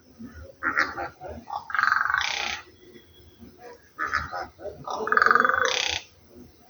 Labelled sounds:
Large-billed Crow (Corvus macrorhynchos)
- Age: adult
- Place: Shimla (near Jalti), Shimla Division, Himachal Pradesh, India
- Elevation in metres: 2900
- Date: 2023-05-29 11:00